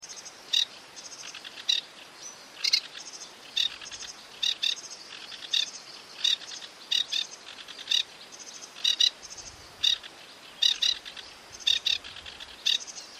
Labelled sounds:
Sedge Warbler (Acrocephalus schoenobaenus)
- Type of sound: call
- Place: Myking, Radoey, Hordaland, Norway
- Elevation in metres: 20
- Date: 2011-05-18 02:50